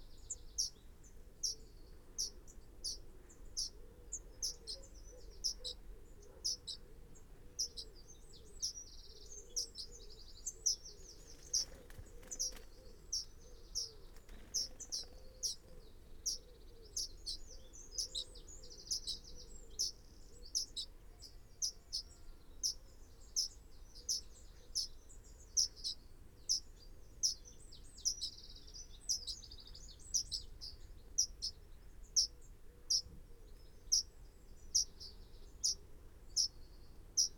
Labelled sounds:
Yellowhammer (Emberiza citrinella)
- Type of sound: call